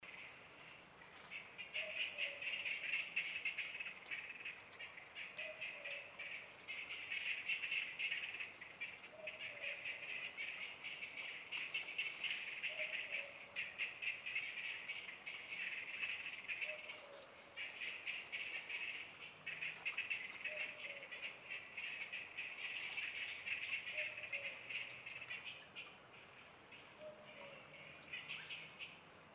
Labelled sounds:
Australian Boobook (Ninox boobook)
- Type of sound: call
- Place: Royal National Park, New South Wales, Australia
- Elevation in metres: 40
- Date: 2014-02-02 00:00
- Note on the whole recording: Recorded during an overnight recording session, microphone was left in the forest (riparian rainforest surrounded by wet sclerophyll forest) and retrieved the following morning